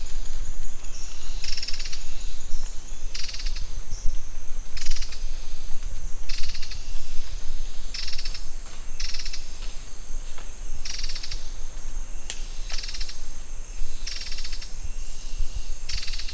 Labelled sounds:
White-breasted Wood Wren (Henicorhina leucosticta)
- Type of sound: song
- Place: Plantation Road, Panama Province, Panama
- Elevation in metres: 140
- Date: 2018-12-23 09:47
- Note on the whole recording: All 3 types of this species' songs in central Panama from this pair of wood-wrens, first with the ~8- to 10-element churr, then many songs starting at 0:45, then the fast churr starting at 2:34 (with singing overlapping). Recording only edited for length in a few places to delete sounds from my footsteps